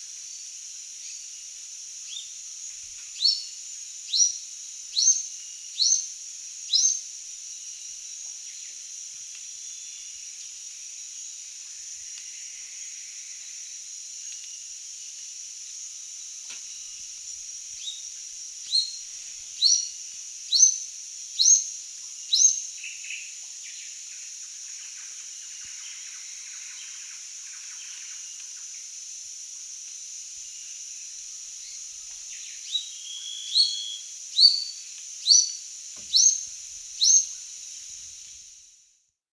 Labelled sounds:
Orange-eyed Flatbill (Tolmomyias traylori)
- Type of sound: song